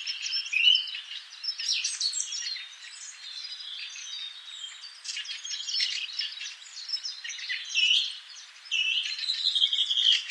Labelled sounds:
Song Thrush (Turdus philomelos)
- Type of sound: song